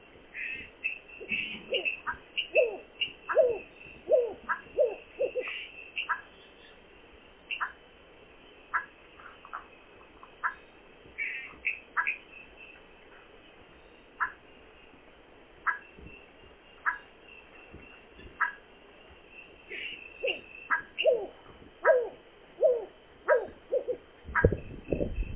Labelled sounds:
Mottled Owl (Strix virgata)
- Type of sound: song
- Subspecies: virgata
- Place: Casa Divina Lodge, Mindo, Pichincha, Ecuador
- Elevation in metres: 1300
- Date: 2021-09-14 18:38